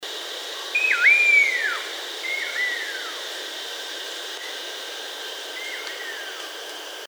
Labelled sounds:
Great Eared Nightjar (Lyncornis macrotis)
- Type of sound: flight call
- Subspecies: cerviniceps
- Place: Cát Tiên National Park, Tân Phú, Dong Nai, Vietnam
- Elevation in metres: 140
- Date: 2014-03-13 18:13